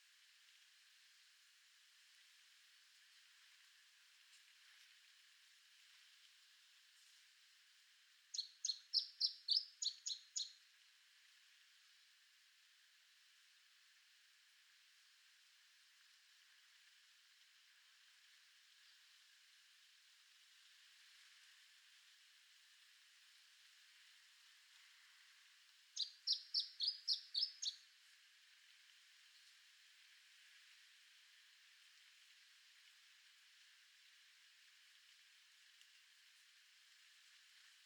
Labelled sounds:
Canary Islands Chiffchaff (Phylloscopus canariensis)
- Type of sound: song